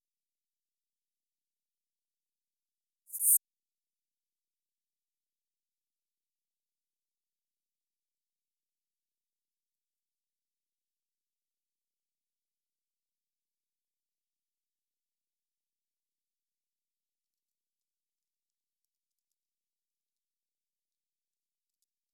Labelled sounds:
Exposed Saddle Bush-cricket (Synephippius obvius)
- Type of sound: calling song
- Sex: male
- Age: adult
- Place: (Aragon - Huesca); Sierra de Guarra, Mallata Sacuso, footpath Pedruel – Cabezo de Guarra; 29VII2021 loc2, Spain
- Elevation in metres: 1635
- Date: 2021-08-05 00:28
- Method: studio recording